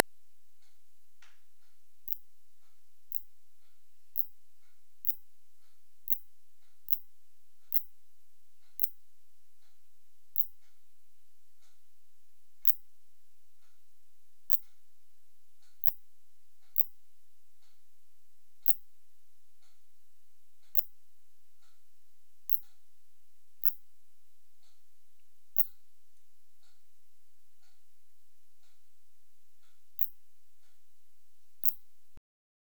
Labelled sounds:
Mediterranean Katydid (Phaneroptera nana)
- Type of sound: ? calling song
- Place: Baden-Württemberg, Heidelberg, 28 vii 2018, coll. Martina Heller, location:, Germany
- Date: 2018-08-01 02:08